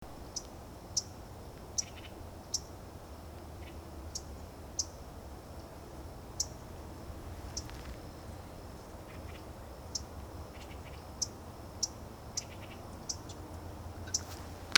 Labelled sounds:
MacGillivray's Warbler (Geothlypis tolmiei)
- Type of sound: call
- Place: Vieja Carretera a Támara, Departamento de Francisco Morazán, Honduras
- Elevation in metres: 1500
- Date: 2017-12-06 08:30